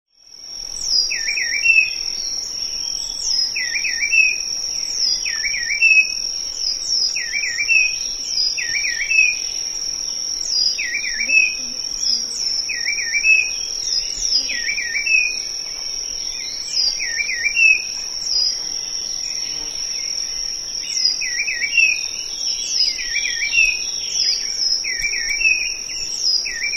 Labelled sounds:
White-breasted Wood Wren (Henicorhina leucosticta)
- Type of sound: song
- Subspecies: prostheleuca
- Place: Los Tarrales, Guatemala
- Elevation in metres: 800
- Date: 2011-04-18 06:00
- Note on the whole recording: Moist evergreen forest. I am convinced that Turdus is mimicking the wood-wren